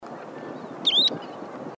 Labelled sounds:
Semipalmated Plover (Charadrius semipalmatus)
- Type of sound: flight call
- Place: Ventanilla Beach, Lima dept., Peru
- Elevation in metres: 1
- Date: 2011-08-13 11:50
- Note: Calls from a single bird flushed off of mudflat by me